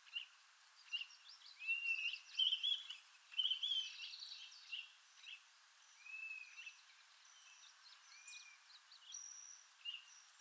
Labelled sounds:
Dusky-capped Flycatcher (Myiarchus tuberculifer)